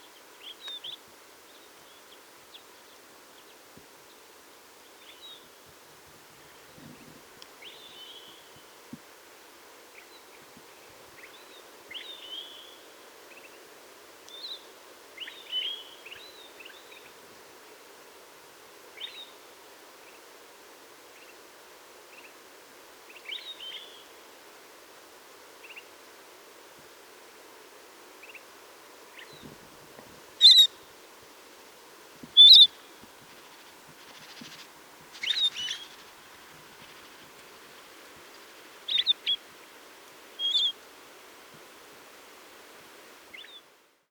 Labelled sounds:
Pine Grosbeak (Pinicola enucleator)
- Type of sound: flight call